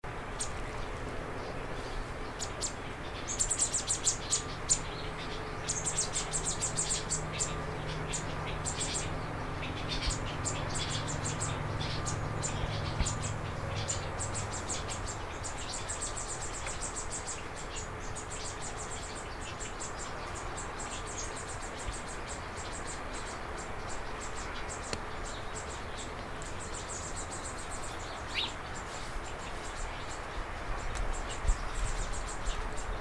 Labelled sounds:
American Yellow Warbler (Setophaga aestiva)
- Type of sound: call
- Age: nestling
- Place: Swan Lake, Victoria, Vancouver Island, BC, Canada
- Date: 2012-08-19 08:51